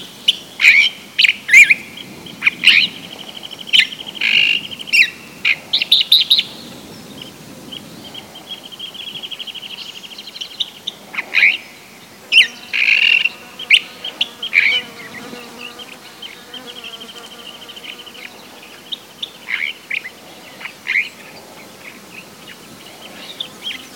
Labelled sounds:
California Thrasher (Toxostoma redivivum)
- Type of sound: song